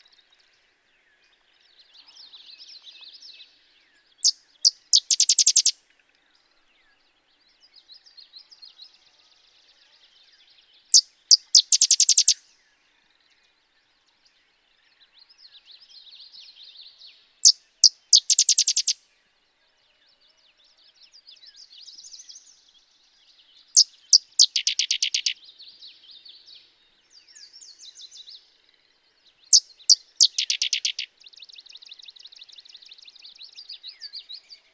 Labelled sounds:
Sedge Wren (Cistothorus stellaris)
- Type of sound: song